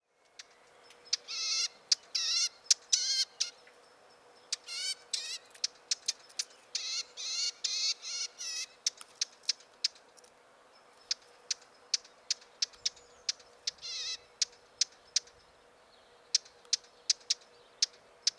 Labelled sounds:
Eurasian Blackcap (Sylvia atricapilla)
- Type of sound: alarm call, call
- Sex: male
- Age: adult
- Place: Panazol, Haute-Vienne, Nouvelle-Aquitaine, France
- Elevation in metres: 300
- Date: 2020-04-13 15:19